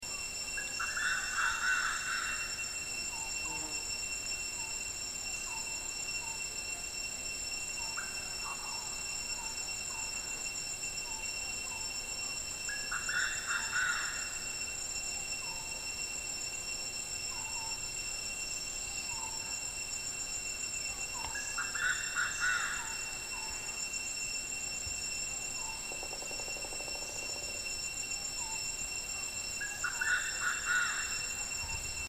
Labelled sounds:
Chinese Francolin (Francolinus pintadeanus)
- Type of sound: song
- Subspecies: phayrei
- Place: Sangkrous Preychheu Community Forest, Cambodia
- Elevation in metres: 60
- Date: 2010-11-12 18:30